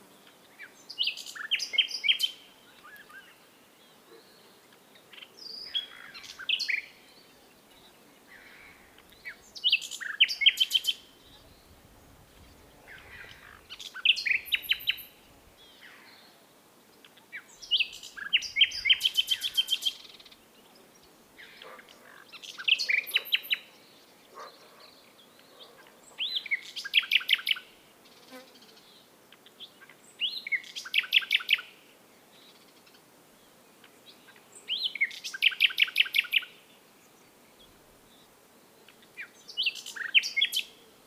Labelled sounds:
Common Nightingale (Luscinia megarhynchos)
- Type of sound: song
- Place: Hoya de Huesca/Plana de Uesca (near Agüero), Huesca, Aragón, Spain
- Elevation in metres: 650
- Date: 2020-06-10 11:30